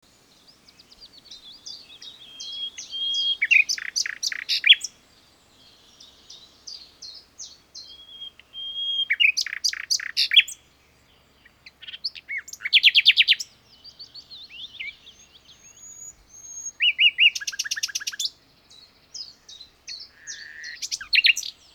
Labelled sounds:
Common Nightingale (Luscinia megarhynchos)
- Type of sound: song
- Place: Marcilly-en-Gault, Loir-et-Cher, Centre, France
- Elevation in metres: 110
- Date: 1993-05-22 15:00